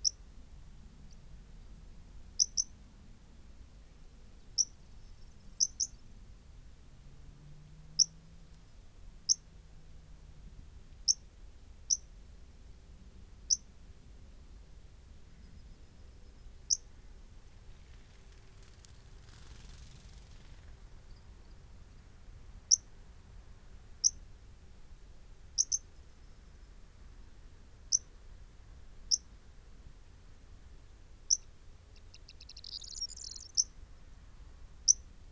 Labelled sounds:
Corn Bunting (Emberiza calandra)